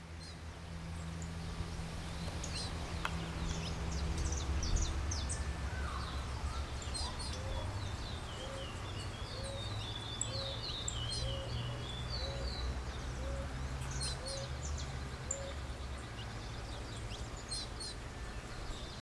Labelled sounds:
Black-legged Dacnis (Dacnis nigripes)
- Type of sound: call
- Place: Brusque, Santa Catarina, Brazil
- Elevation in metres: 50
- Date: 2012-01-22 11:30